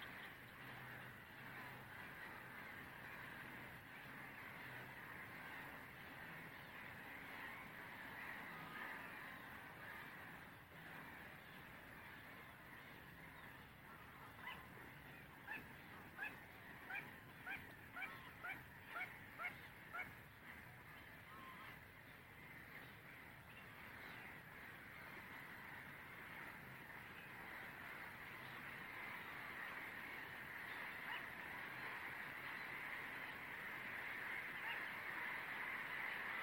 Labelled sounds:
Little Crake (Zapornia parva)
- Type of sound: song